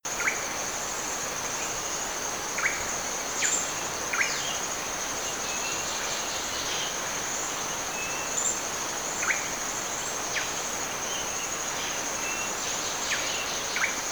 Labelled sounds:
Common Square-tailed Drongo (Dicrurus ludwigii)
- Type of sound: call
- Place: Ukami Forest, Udzungwa Mts, Iringa Region, Tanzania
- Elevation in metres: 1400
- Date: 2003-01-01
- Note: Not the most typical call from the sq.drongo